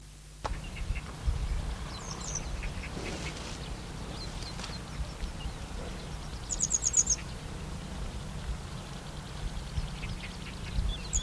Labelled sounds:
Eastern Yellow Wagtail (Motacilla tschutschensis)
- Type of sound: song
- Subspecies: macronyx
- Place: just outside of Gunghe, China
- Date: 2005-06-21
- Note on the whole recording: Previously published on AVoCet as AV5309. Certainty: slightly less than 100%. ID determined by: seen; singing male probably Eastern Grey-headed Wagtail. GPS: Threatened Birds of Asia. Habitat: on the edge of a wet wadi